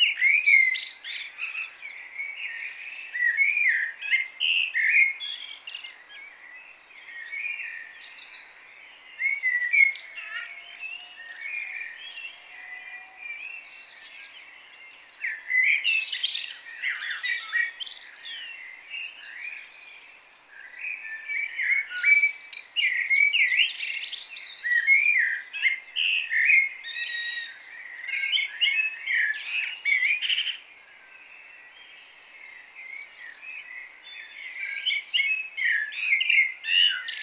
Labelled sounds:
Common Blackbird (Turdus merula)